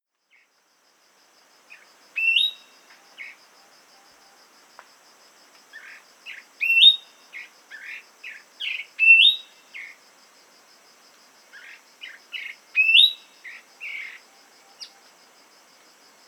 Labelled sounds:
Ferruginous Babbler (Pellorneum bicolor)
- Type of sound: call, song
- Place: Rainforest Discovery Centre, Sandakan, Sabah, Malaysia
- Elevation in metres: 50
- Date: 2017-12-24 08:42